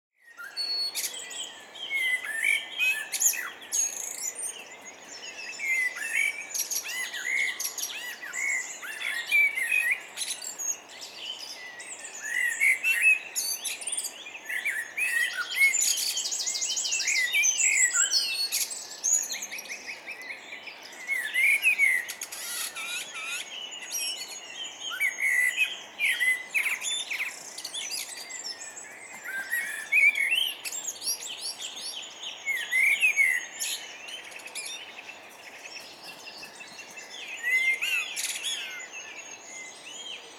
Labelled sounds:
Common Blackbird (Turdus merula)
- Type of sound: dawn song, song
- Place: Ireland, Kingscourt, County Cavan
- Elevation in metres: 60
- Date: 2021-05-17 06:00